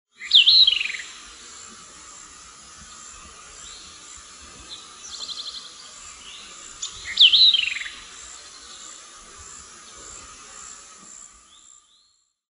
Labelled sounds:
White-eyed Vireo (Vireo griseus)
- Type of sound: song
- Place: Florida (near Green Cove Springs), Clay County, Florida, United States
- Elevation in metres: 4
- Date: 2017-06-15 10:00
- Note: Cleaned up some artificial background noise and low hum. Increase volume of recording. Fade-in and Fade-out. Bird was in a Longleaf Pine stand about 1 mile from the deciduous forest along the St Johns Rive